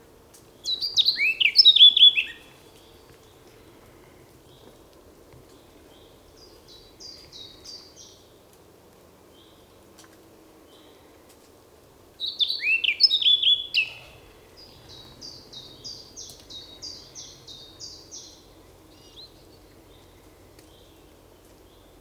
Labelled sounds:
Eurasian Blackcap (Sylvia atricapilla)
- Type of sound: song
- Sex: male
- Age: adult
- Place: Helgøya, Ringsaker, Hedmark, Norway
- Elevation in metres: 280
- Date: 2023-05-20 12:49